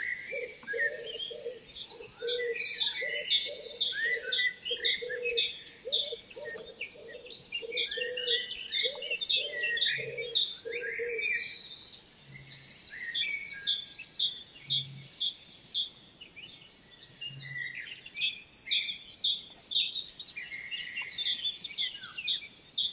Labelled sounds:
Spotted Flycatcher (Muscicapa striata)
- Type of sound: song